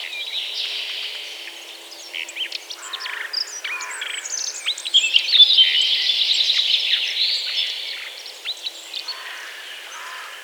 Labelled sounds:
Dunnock (Prunella modularis)
- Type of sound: song
- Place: Gambaiseuil, Yvelines, Île-de-France, France
- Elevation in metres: 130
- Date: 2018-03-25 08:30